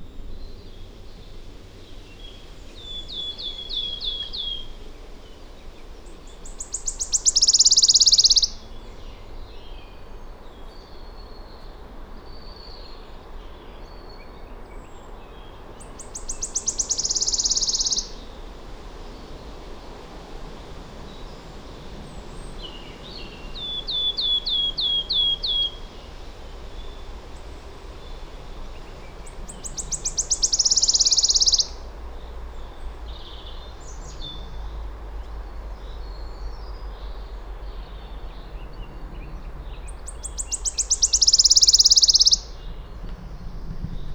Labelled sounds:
Wood Warbler (Phylloscopus sibilatrix)
- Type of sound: call, song
- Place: Arrondissement de Verviers (near Waimes), Liege, Wallonia, Belgium
- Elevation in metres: 700
- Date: 2023-06-10 19:00